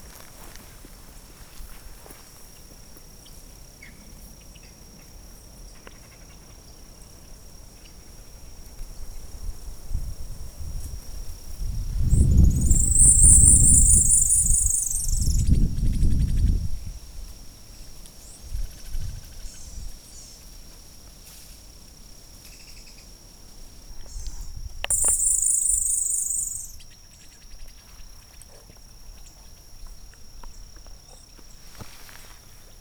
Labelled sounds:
Zapata Sparrow (Torreornis inexpectata)